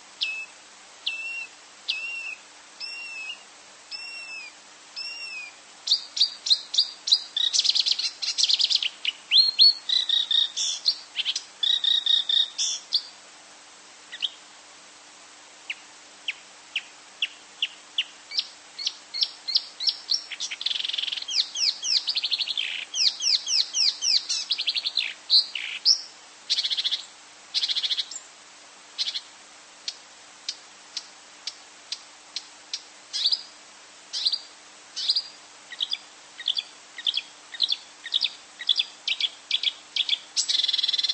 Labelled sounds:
Marsh Warbler (Acrocephalus palustris)
- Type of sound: song